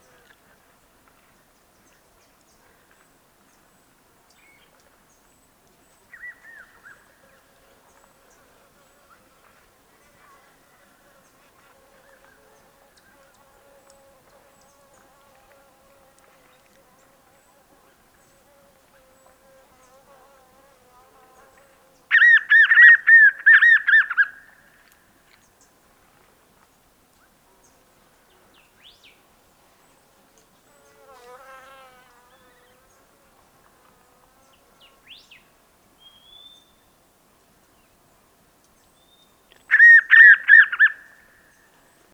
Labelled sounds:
Chaco Puffbird (Nystalus striatipectus)
- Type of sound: song